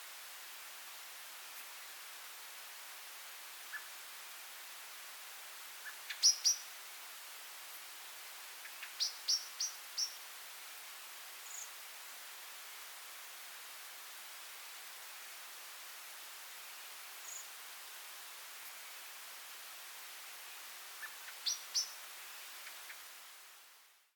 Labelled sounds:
Common Blackbird (Turdus merula)
- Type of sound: call